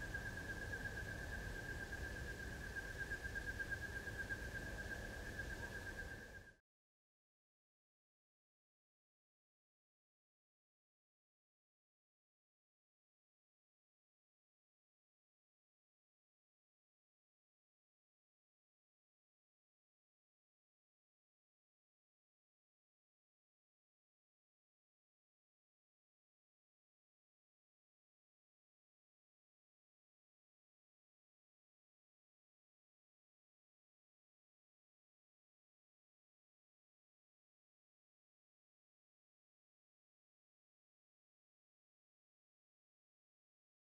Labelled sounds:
Common Goldeneye (Bucephala clangula)
- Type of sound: nocturnal flight call